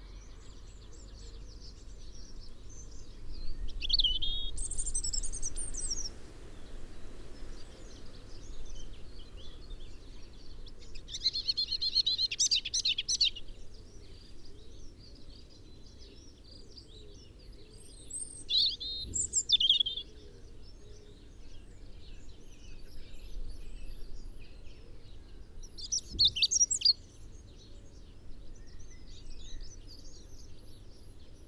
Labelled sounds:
European Robin (Erithacus rubecula)